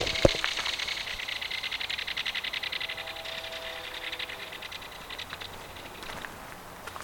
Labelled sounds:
Belted Kingfisher (Megaceryle alcyon)
- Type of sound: flight call
- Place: eBird hotspot: Boise Bend Natural Area, Colorado, United States
- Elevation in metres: 1500
- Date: 2023-04-10 10:30
- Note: Recorded with my ZOOM H5 Handy Recorder and High Pass Filter applied with Audacity My Guide point out the bird flying over us and by the time I had my ZOOM H5 Handy recorder ready it was gone. But the bird came back and I recorded the flight call when the bird flew over us